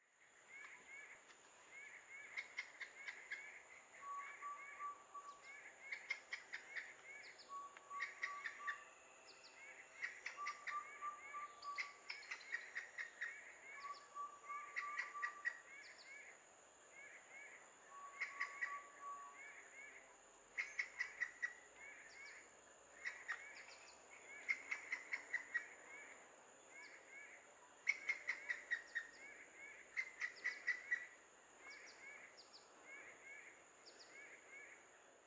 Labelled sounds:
Yellow-browed Camaroptera (Camaroptera superciliaris)
- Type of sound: song
- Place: Parc National de la Forêt du Banco, Abidjan, Ivory Coast
- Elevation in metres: 30
- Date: 2015-08-01 10:15
- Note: Not sure about the fast "chuck" calls in the foreground